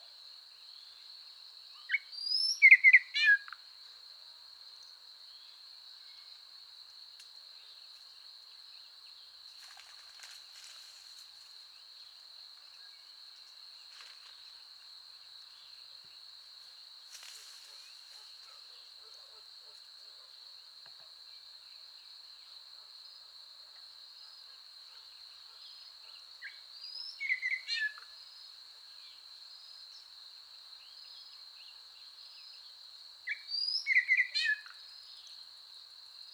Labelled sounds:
Blue Mockingbird (Melanotis caerulescens)
- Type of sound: song